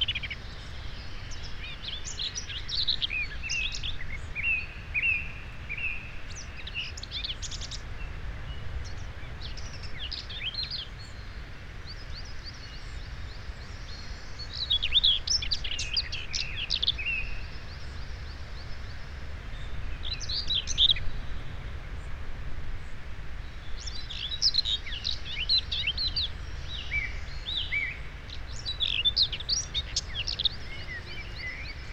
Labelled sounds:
Common Whitethroat (Curruca communis)